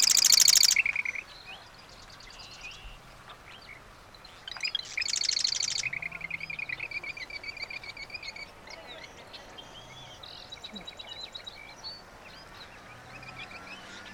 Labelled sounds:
Marsh Wren (Cistothorus palustris)
- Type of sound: song